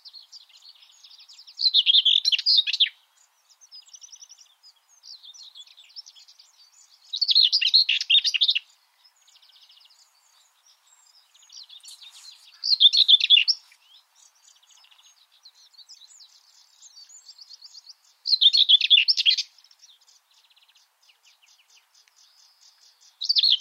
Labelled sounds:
Common Whitethroat (Curruca communis)
- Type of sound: song